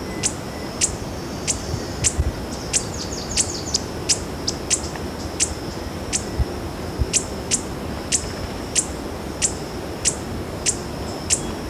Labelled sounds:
Hoary Puffleg (Haplophaedia lugens)
- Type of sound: call